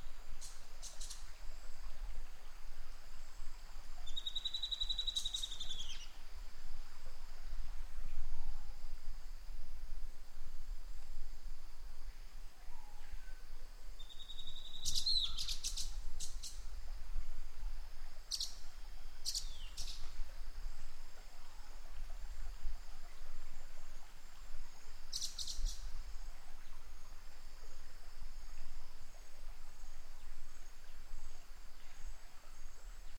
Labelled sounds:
Spot-winged Antbird (Myrmelastes leucostigma)